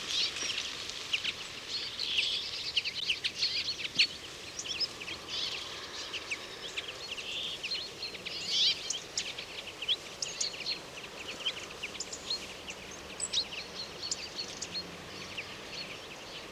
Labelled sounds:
Brambling (Fringilla montifringilla)
- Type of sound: flight call, song, song in flight
- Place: Héliport CROSS Gris Nez (near Audinghen), Pas-de-Calais, Hauts-de-France, France
- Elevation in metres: 50
- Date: 2021-10-17 09:00